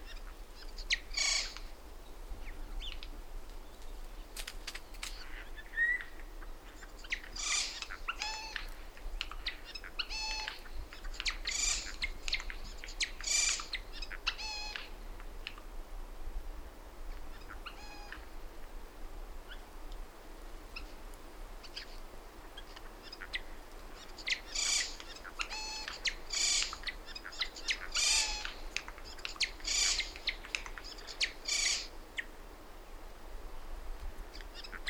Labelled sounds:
Eurasian Jay (Garrulus glandarius)